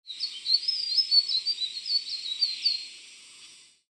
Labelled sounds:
Verditer Flycatcher (Eumyias thalassinus)
- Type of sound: song
- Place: Base of Old road to Fraser's Hill. The Gap, Pahang, Malaysia
- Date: 2014-05-27 08:30